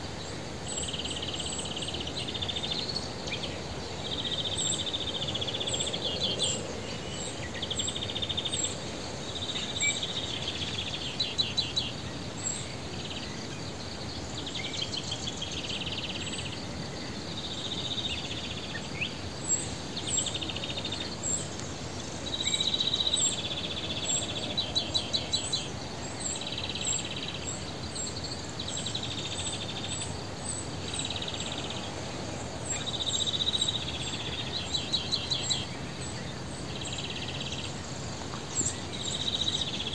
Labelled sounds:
European Greenfinch (Chloris chloris)
- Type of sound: song